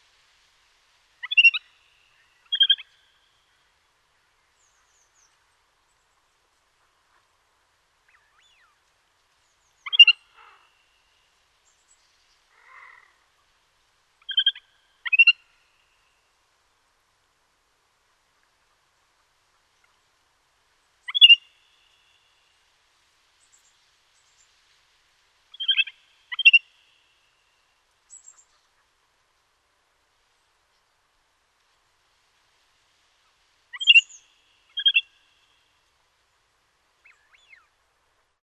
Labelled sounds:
Little Grebe (Tachybaptus ruficollis)
- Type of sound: alarm call